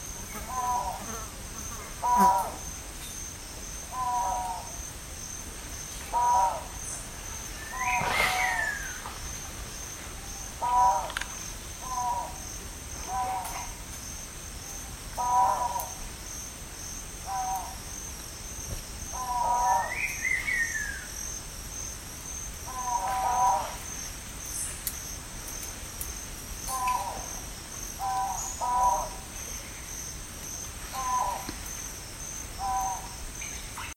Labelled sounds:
Broad-billed Motmot (Electron platyrhynchum)
- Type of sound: song
- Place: Centro de Investigación y Conservación de Río Los Amigos (CICRA), Peru
- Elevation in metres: 260
- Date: 2018-06-25 06:30